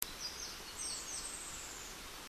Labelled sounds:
Ashy-headed Tyrannulet (Phyllomyias cinereiceps)
- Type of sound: song
- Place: La Aurora, Galan, Yariguies, Santander, Colombia
- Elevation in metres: 2700
- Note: Former Mystery 870